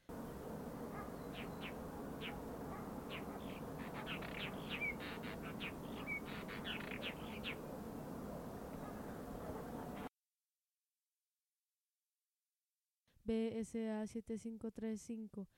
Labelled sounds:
Apolinar's Wren (Cistothorus apolinari)
- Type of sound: song
- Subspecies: apolinari
- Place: Humedal de Tibanica, Bosa, Bogotá D.C., Colombia
- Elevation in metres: 2546
- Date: 2000-06-01